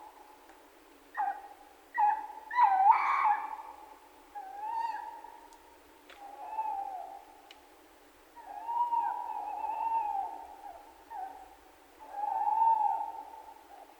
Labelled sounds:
Tawny Owl (Strix aluco)